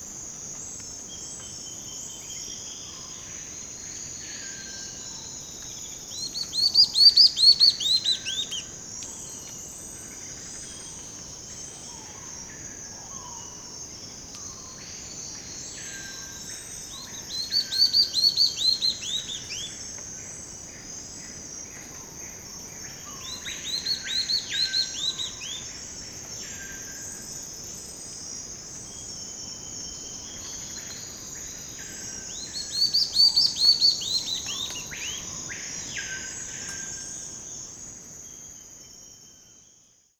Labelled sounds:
Spot-backed Antbird (Hylophylax naevius)
- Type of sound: song